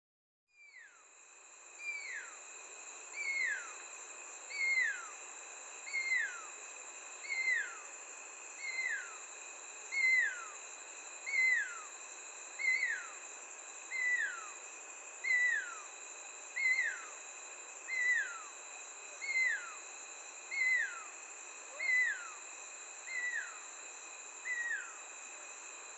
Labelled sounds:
Pearl-spotted Owlet (Glaucidium perlatum)
- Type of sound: song
- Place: Niokolo-Koba National Park, Tambacounda, Tambacounda, Senegal
- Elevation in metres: 70
- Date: 2007-02-07 19:00